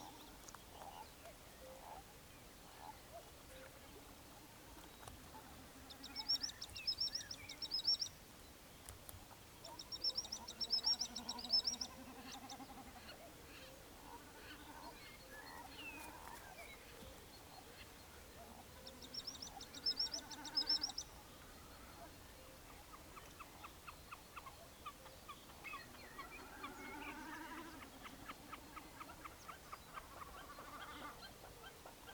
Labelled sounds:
Common Sandpiper (Actitis hypoleucos)